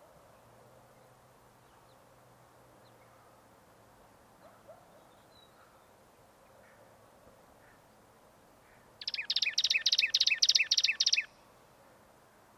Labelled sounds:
Juniper Titmouse (Baeolophus ridgwayi)
- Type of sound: song